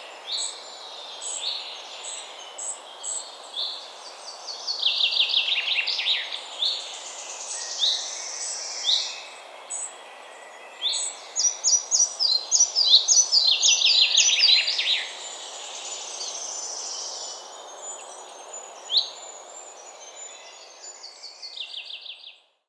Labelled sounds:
Red-breasted Flycatcher (Ficedula parva)
- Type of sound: song